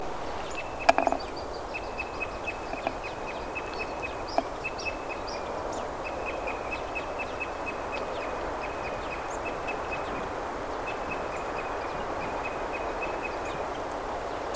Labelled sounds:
Red Crossbill (Loxia curvirostra)
- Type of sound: call
- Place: Subway Lava Tube, Lassen National Forest, Shasta County, California, United States
- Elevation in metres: 1440
- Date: 2012-10-21 00:00